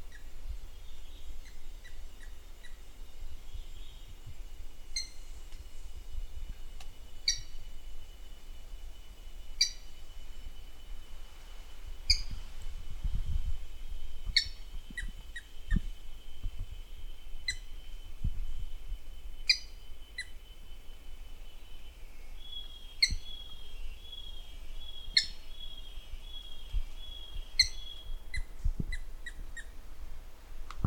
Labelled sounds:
White-bellied Tody-Tyrant (Hemitriccus griseipectus)